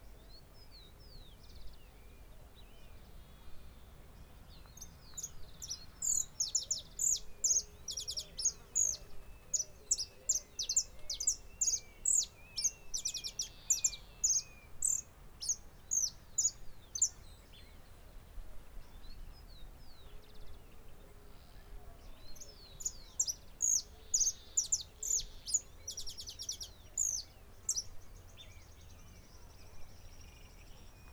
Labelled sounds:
Saffron Finch (Sicalis flaveola)
- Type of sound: song